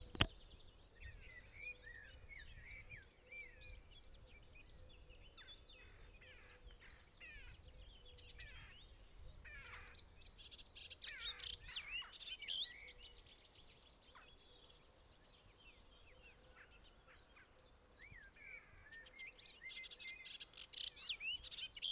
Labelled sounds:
Melodious Warbler (Hippolais polyglotta)
- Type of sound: song
- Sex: male
- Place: Pontorson, Manche, Normandie, France
- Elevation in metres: 10
- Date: 2020-04-19 08:30